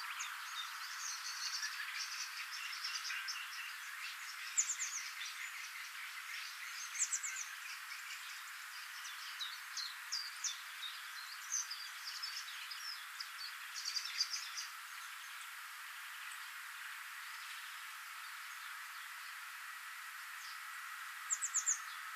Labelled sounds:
Eurasian Blue Tit (Cyanistes caeruleus)
- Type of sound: call